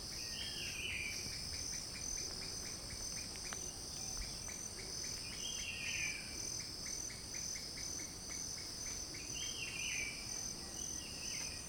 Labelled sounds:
Long-crested Pygmy Tyrant (Lophotriccus eulophotes)
- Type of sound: call